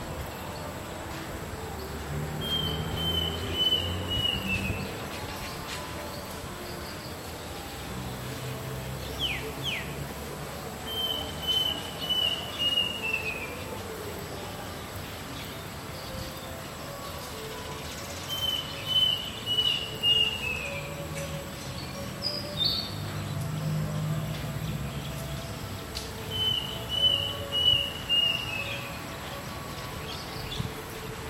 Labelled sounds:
Plaintive Cuckoo (Cacomantis merulinus)
- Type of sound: song
- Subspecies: querulus
- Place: Bangkok, Bangkok, Thailand
- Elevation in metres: 10
- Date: 2013-04-21 08:00
- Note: Bird was heard before recording doing a 'circuit' of the area before appearing on post in canal fairly close to me